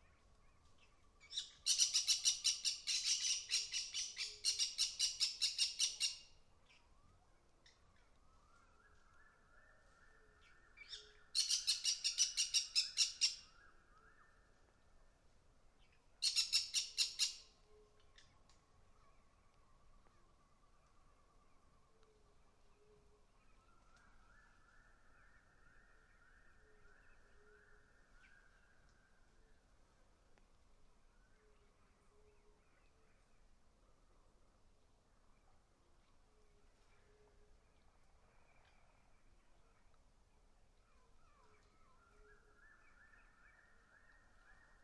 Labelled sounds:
Green-cheeked Parakeet (Pyrrhura molinae)
- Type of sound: call